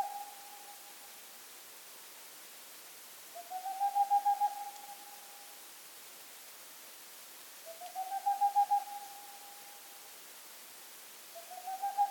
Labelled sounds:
Boreal Owl (Aegolius funereus)
- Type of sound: song